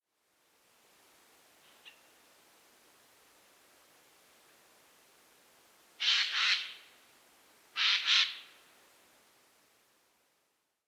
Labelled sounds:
Eurasian Jay (Garrulus glandarius)
- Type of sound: call
- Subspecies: glandarius
- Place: Elspeet, Netherlands
- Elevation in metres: 2
- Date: 2010-12-25